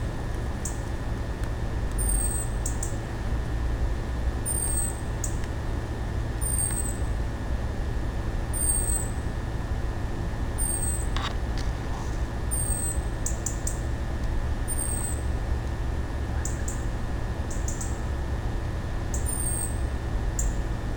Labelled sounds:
European Robin (Erithacus rubecula)